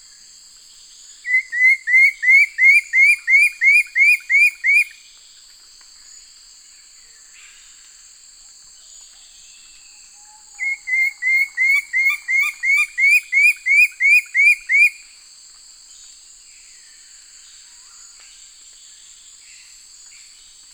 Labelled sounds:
Fulvous Antshrike (Frederickena fulva)
- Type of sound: song